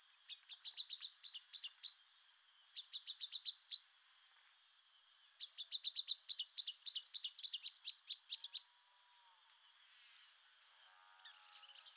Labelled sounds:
Rufous-capped Warbler (Basileuterus rufifrons)
- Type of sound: song
- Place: Plan de San Luis, Matías Romero Avendaño Municipality, Oaxaca, Mexico
- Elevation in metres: 60
- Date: 2023-11-12 08:05
- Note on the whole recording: at least 4 or 5 birds together and one or two singing